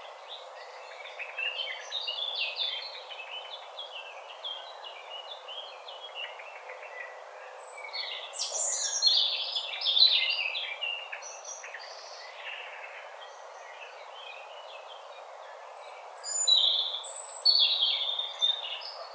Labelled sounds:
European Robin (Erithacus rubecula)
- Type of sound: song